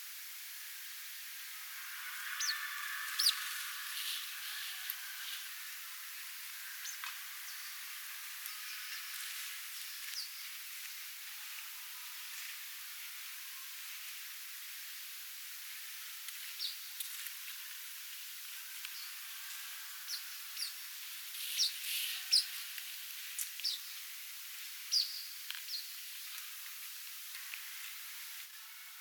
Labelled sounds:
Sinai Rosefinch (Carpodacus synoicus)
- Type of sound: call